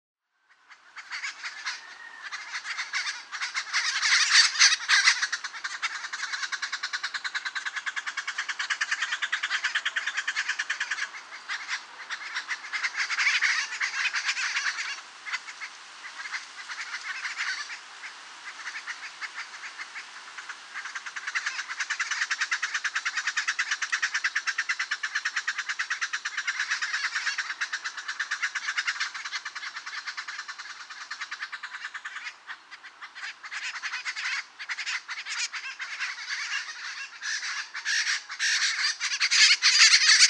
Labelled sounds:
White-rumped Babbler (Turdoides leucopygia)
- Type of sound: call
- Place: Negash lodge, Ethiopia
- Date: 2015-12-21 7:00